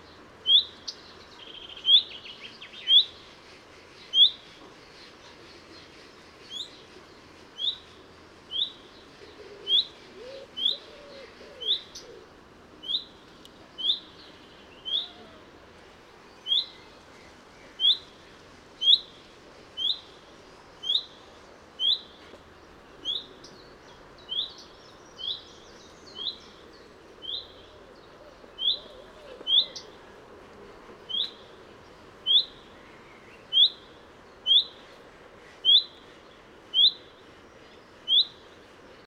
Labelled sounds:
Common Redstart (Phoenicurus phoenicurus)
- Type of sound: call